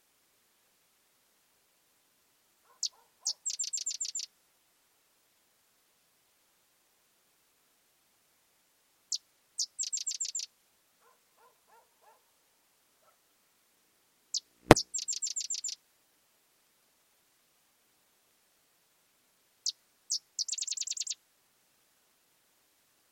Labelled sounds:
Sedge Wren (Cistothorus stellaris)
- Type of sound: song